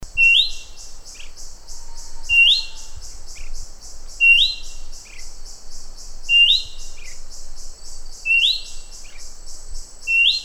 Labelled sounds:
Ferruginous Babbler (Pellorneum bicolor)
- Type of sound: song
- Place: Ulu Mudah, Kedah (nr Earth Lodge), Malaysia
- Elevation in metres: 130
- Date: 2011-11-13 10:10